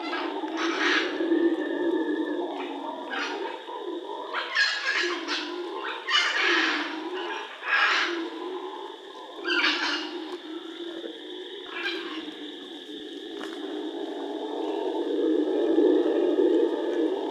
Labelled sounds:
Blue-and-yellow Macaw (Ara ararauna)
- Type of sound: call